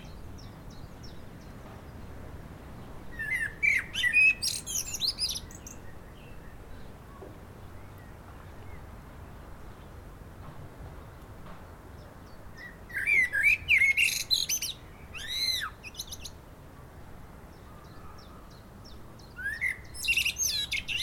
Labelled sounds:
Common Blackbird (Turdus merula)
- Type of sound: song